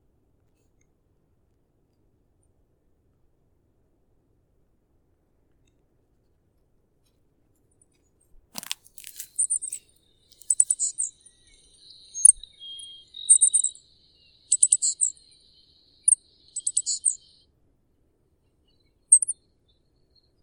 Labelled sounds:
Black-masked Finch (Coryphaspiza melanotis)
- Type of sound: song
- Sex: male
- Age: adult
- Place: Touros, Touros, Rio Grande do Norte, Brazil
- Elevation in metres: 0
- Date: 2021-11-17 05:00
- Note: Cerradão Potiguar